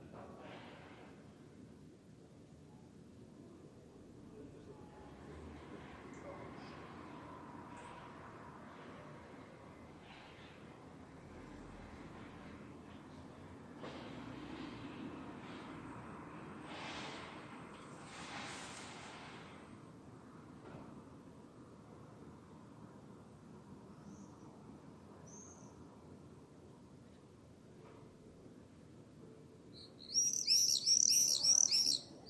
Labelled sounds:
Common Swift (Apus apus)
- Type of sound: duet